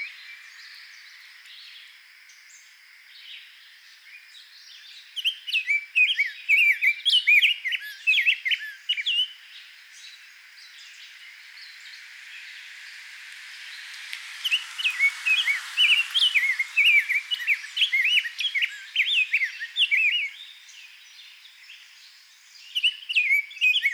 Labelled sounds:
Rose-breasted Grosbeak (Pheucticus ludovicianus)
- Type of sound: song